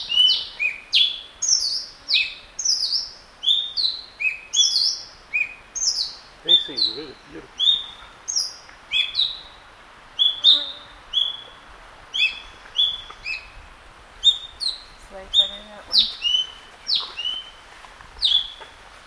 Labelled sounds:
Orange-bellied Leafbird (Chloropsis hardwickii)
- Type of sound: song
- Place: Doi Lang West Slope, Doi Pha Hom Pok National Park, Fang, Chiang Mai, Thailand
- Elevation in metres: 1700
- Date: 2020-01-22 16:30